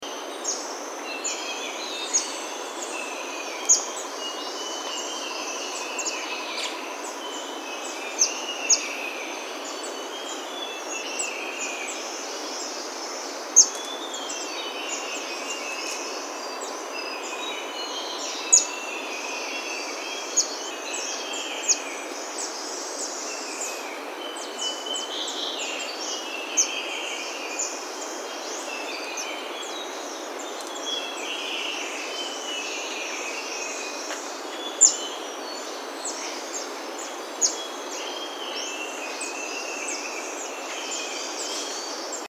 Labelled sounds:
Yellow-bellied Fantail (Chelidorhynx hypoxanthus)
- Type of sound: call
- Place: Mishmi Hills, nr Roing town, Arunachal Pradesh, India
- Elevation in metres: 600
- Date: 2013-04-13 07:00
- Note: loud "chip" calls through the track